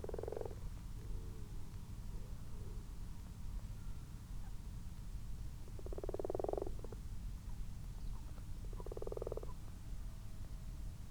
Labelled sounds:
Common Frog (Rana temporaria)
- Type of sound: advertisement call